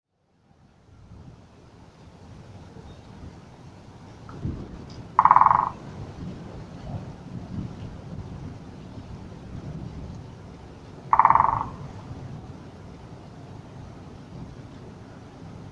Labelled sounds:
Great Spotted Woodpecker (Dendrocopos major)
- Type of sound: drumming
- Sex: male
- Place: Barikadi Stadium, Strelcha, Pazardzhik Province, Bulgaria
- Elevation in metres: 480
- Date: 2017-02-22 09:10
- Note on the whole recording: A male hybrid of great spotted and syrian woodpecker drumming in the stadium of the local football club. A female great spotted woodpecker was on the neighbouring branch